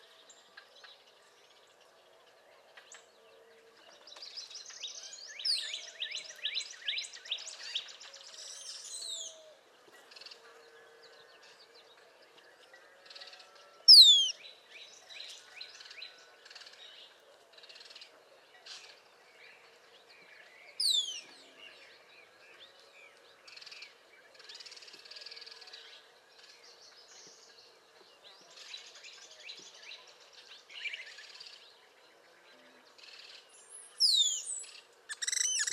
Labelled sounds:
Rose-throated Becard (Pachyramphus aglaiae)
- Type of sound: call